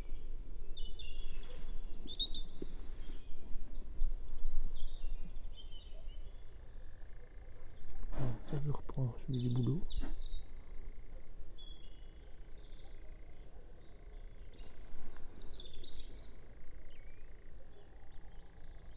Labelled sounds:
European Nightjar (Caprimulgus europaeus)
- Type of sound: song